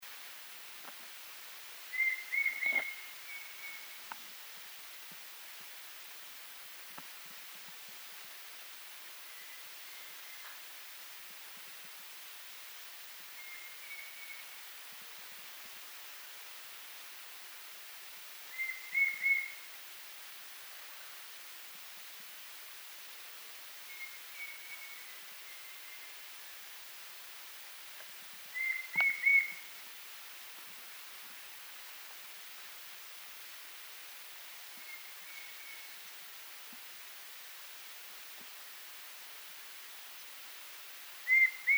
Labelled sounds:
White-bellied Antpitta (Grallaria hypoleuca)
- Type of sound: song
- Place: NE of San Jose de Lourdes, Cajamarca, Peru
- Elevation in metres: 2100
- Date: 1998-08-18 09:00
- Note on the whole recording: Songs after whistled imitation, then playback of itself (after 1:20). Bird was unseen downslope, probably on ground, in gully with dense understory